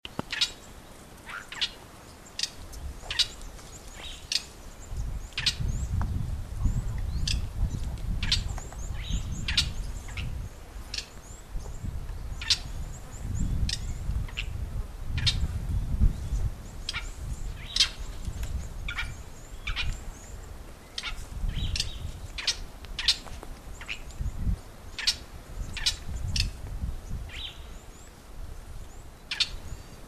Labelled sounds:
Fork-tailed Drongo (Dicrurus adsimilis)
- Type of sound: Call
- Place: Lake Nakuru National Park, Kenya
- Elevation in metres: 1760
- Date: 2012-02-11